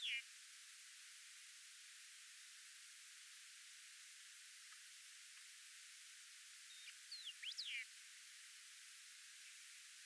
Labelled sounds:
Long-tailed Meadowlark (Leistes loyca)
- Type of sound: song